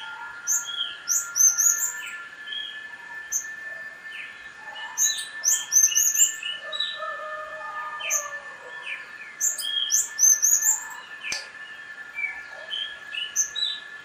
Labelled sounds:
Crowned Slaty Flycatcher (Griseotyrannus aurantioatrocristatus)
- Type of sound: song